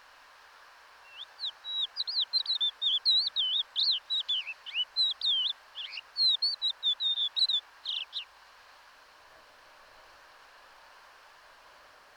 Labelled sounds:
Crested Lark (Galerida cristata)
- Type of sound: song